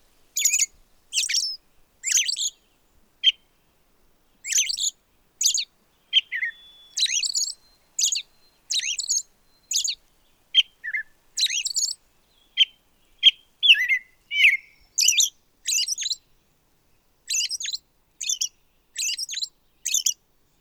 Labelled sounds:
American Robin (Turdus migratorius)
- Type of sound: song